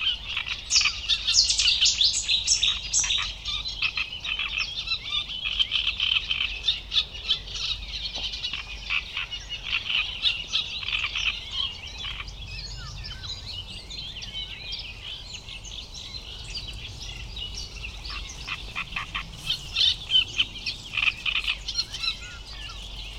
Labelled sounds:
Great Reed Warbler (Acrocephalus arundinaceus)
- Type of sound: song